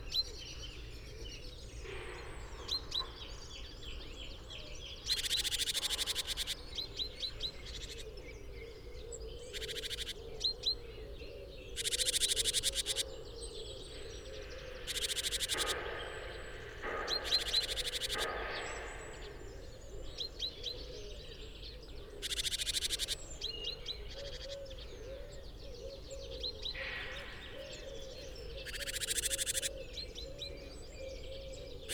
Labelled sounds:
Great Tit (Parus major)
- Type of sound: call
- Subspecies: newtoni
- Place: Ryedale District, (near Helperthorpe), North Yorkshire, England, United Kingdom
- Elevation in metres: 80
- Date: 2020-03-03 05:31